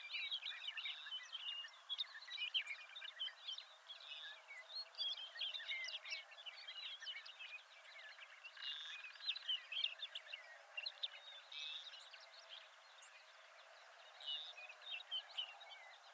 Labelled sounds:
Western Meadowlark (Sturnella neglecta)